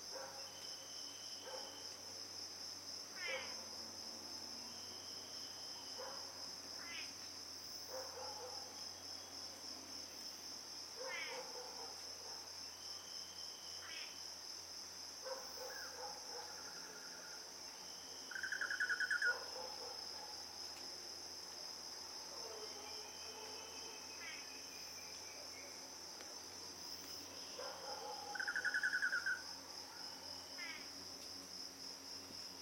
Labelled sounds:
Lance-tailed Manakin (Chiroxiphia lanceolata)